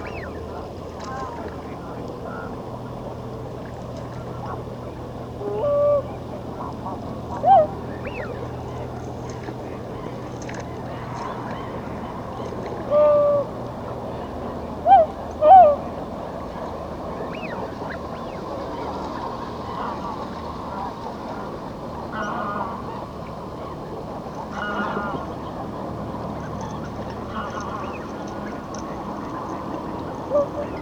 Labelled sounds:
Tundra Swan (Cygnus columbianus)